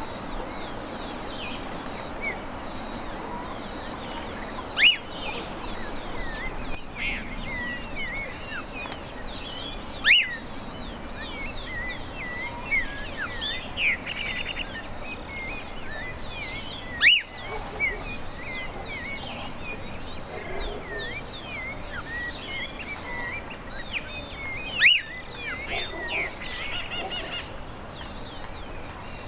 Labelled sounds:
Lesser Elaenia (Elaenia chiriquensis)
- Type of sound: alarm call, call
- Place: Brumadinho, Minas Gerais, Brazil
- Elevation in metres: 900
- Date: 2010-12-06 08:19